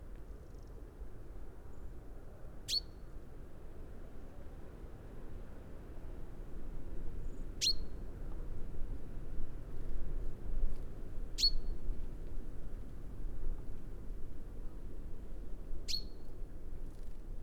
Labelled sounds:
Common Chaffinch (Fringilla coelebs)
- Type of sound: call, song
- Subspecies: coelebs
- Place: Ryedale District, (near Helperthorpe), North Yorkshire, England, United Kingdom
- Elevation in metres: 90
- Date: 2020-01-28 08:20